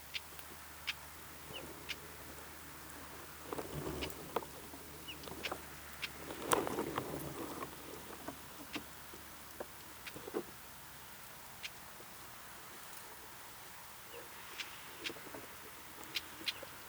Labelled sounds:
Booted Warbler (Iduna caligata)